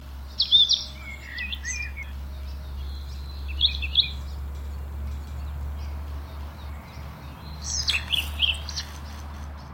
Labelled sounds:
Atlas Pied Flycatcher (Ficedula speculigera)
- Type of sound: song
- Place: Forest de Cedres, Morocco
- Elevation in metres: 1900
- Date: 2012-04-27 06:00